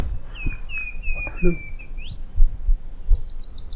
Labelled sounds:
Black-and-white Becard (Pachyramphus albogriseus)
- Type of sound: dawn song
- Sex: male
- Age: adult
- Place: Reserva Forestal El Zarza, Yantzaza Canton, Zamora Chinchipe, Ecuador
- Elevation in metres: 1600
- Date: 2021-08-09 06:00
- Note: Natural song (no playback used), just after dawn. Recorded from the mining road c. 100m after the Y in mature forest